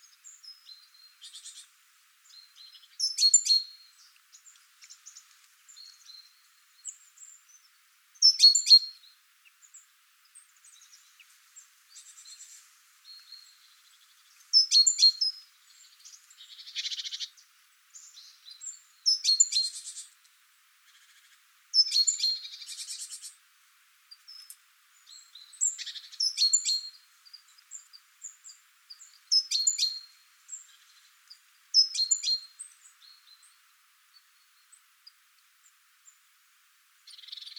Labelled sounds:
Great Tit (Parus major)
- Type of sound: call